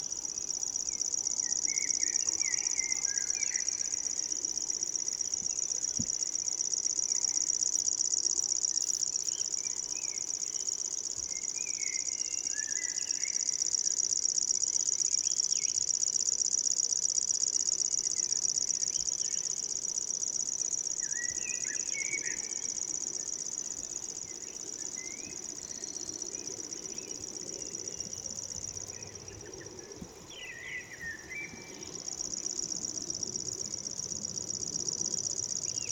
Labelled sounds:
River Warbler (Locustella fluviatilis)
- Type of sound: song
- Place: Tierp Municipality, Uppsala län, Sweden
- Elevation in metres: 40
- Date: 2021-07-02 01:00